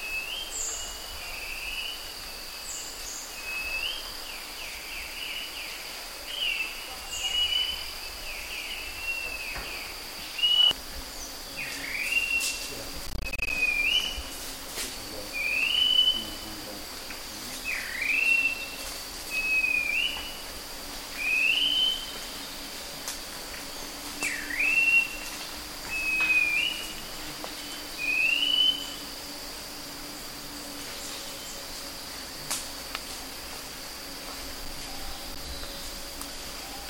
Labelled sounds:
Great Shortwing (Heinrichia calligyna)
- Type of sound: song